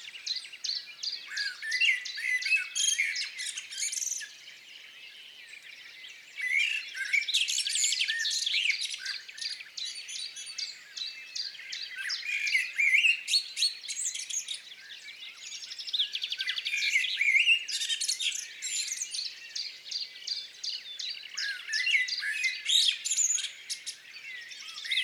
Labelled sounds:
Common Blackbird (Turdus merula)
- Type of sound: song